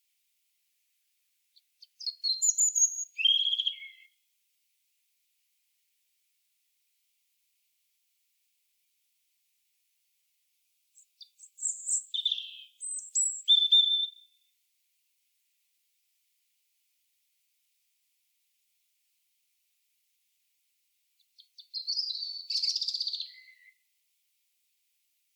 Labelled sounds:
European Robin (Erithacus rubecula)
- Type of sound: song